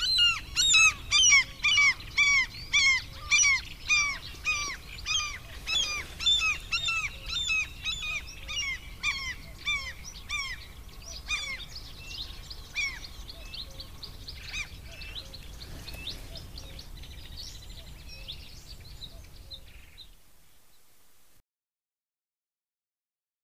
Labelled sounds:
Common Gull (Larus canus)
- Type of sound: call